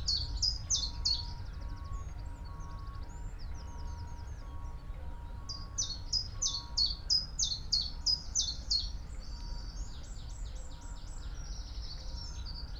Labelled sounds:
Eurasian Blackcap (Sylvia atricapilla)
- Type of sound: song